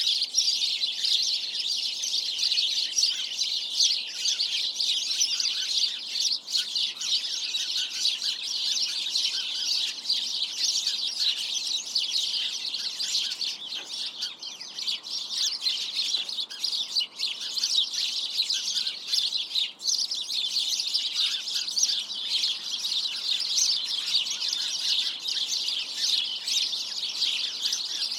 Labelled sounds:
House Sparrow (Passer domesticus)